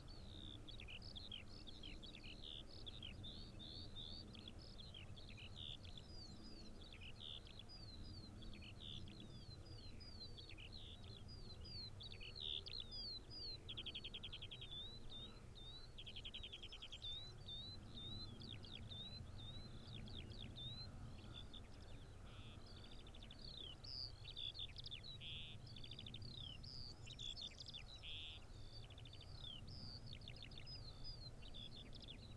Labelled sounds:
Eurasian Skylark (Alauda arvensis)
- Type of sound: song